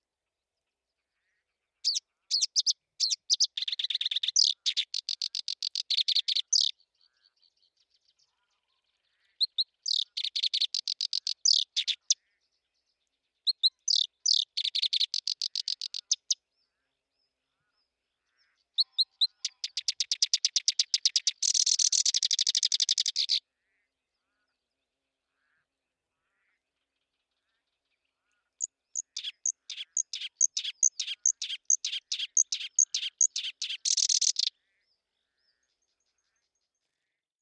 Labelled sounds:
Black-browed Reed Warbler (Acrocephalus bistrigiceps)
- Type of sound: song